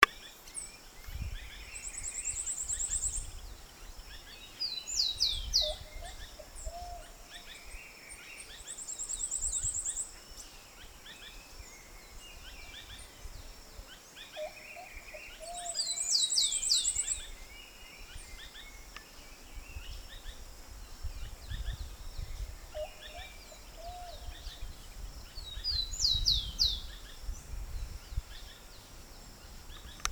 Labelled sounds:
Fawn-breasted Tanager (Pipraeidea melanonota)
- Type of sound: call, song
- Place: Araponga, Minas Gerais, Brazil
- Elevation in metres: 950
- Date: 2013-12-01 08:00